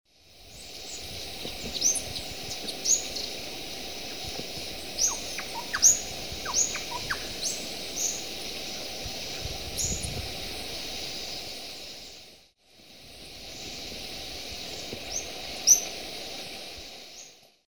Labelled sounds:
Yellow-olive Flatbill (Tolmomyias sulphurescens)
- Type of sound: call
- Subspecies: confusus
- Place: Napo: km 35 Narupa-Loreto road, Ecuador
- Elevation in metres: 1080
- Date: 1997-01-22
- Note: Moore et al. 2013: Bird Sounds of Ecuador DVD 2-3 birds. Intervals halved